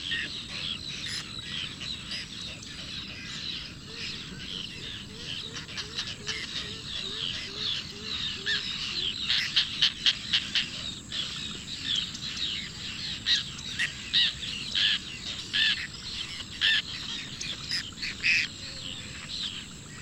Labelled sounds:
Whiskered Tern (Chlidonias hybrida)